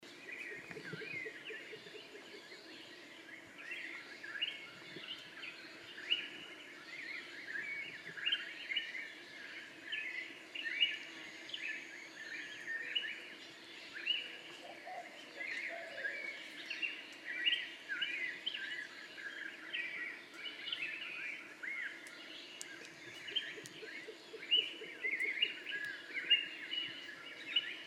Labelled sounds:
Mottled Owl (Strix virgata)
- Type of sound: call
- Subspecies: squamulata
- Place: Cañón Cieneguilla, Alamos, Sonora, MX, Mexico
- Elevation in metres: 400
- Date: 2018-07-22 05:15
- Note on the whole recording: three songs from a distant bird, the best (not esp good) after 0:49